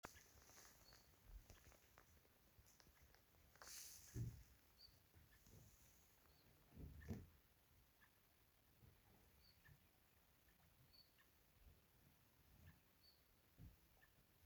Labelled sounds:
Common Chiffchaff (Phylloscopus collybita)
- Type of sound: call
- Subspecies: tristis
- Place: Niedrītes, Matīšu pagasts, Valmiera Municipality, Latvia
- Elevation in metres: 40
- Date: 2022-10-01 14:00
- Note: Comments about this call welcome as bird was not seen